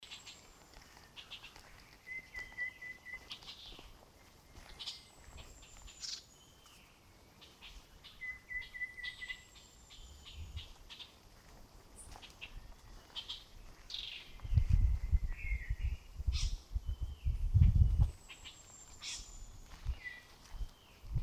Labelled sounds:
Rufous-fronted Babbler (Cyanoderma rufifrons)
- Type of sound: song
- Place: Kaeng Krachen National Park, Thailand
- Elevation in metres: 340
- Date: 2017-07-14 06:19